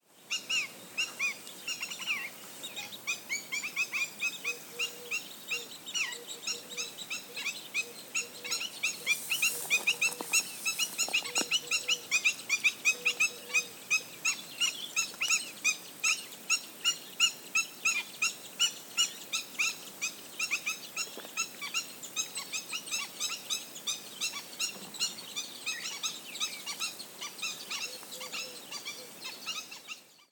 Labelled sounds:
Black-winged Stilt (Himantopus himantopus)
- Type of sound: alarm call, call, flight call
- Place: Livorno Ferraris, Provincia di Vercelli, Piemonte, Italy
- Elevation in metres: 170
- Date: 2021-07-31 16:20